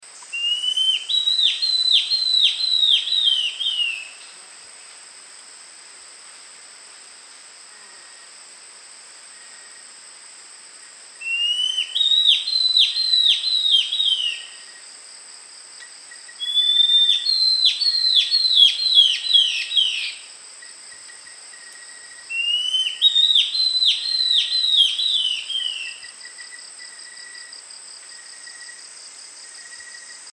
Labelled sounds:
Chestnut-crested Antbird (Rhegmatorhina cristata)
- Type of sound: song
- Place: Pueblo Nuevo, Mitú, Colombia
- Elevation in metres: 200
- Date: 2014-02-17